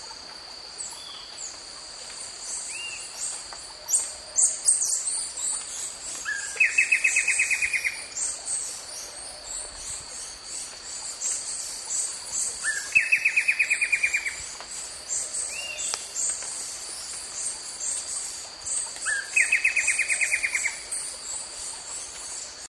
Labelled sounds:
Blackish Antbird (Cercomacroides nigrescens)
- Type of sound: song